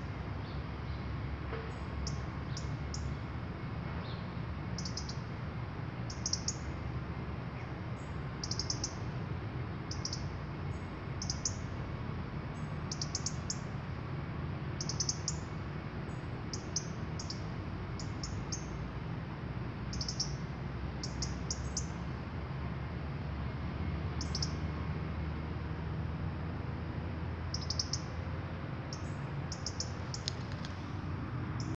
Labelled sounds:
European Robin (Erithacus rubecula)
- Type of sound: call